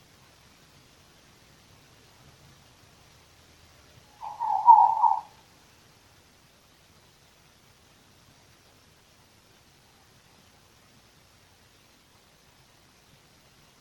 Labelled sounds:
Tawny Owl (Strix aluco)
- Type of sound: call